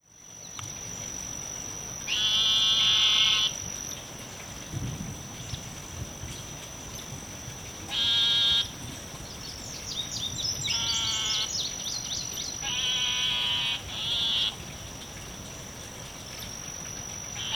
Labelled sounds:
Eastern Narrow-mouthed Toad (Gastrophryne carolinensis)
- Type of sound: advertisement call
- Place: Twin Lakes Creek, Cumming, GA, United States
- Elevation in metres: 340
- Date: 2010-06-02 10:00